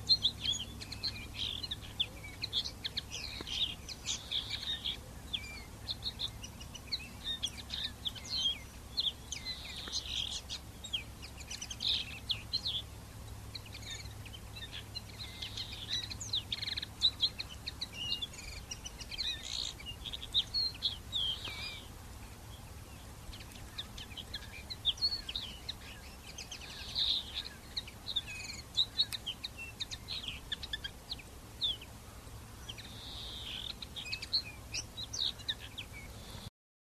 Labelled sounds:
Common Linnet (Linaria cannabina)
- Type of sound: song